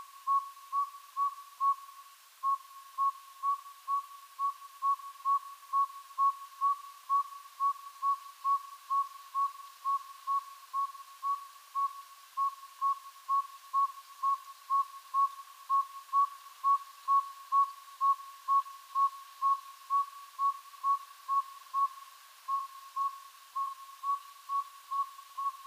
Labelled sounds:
Northern Saw-whet Owl (Aegolius acadicus)